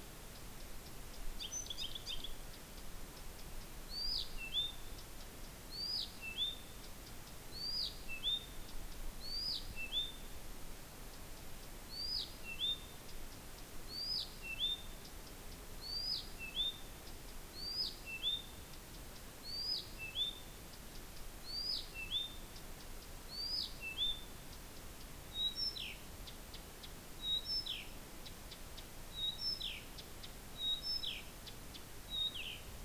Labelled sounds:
Blyth's Reed Warbler (Acrocephalus dumetorum)
- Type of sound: song